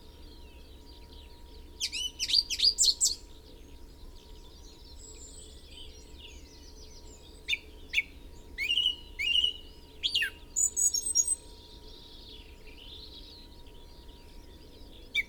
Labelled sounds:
Song Thrush (Turdus philomelos)
- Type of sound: song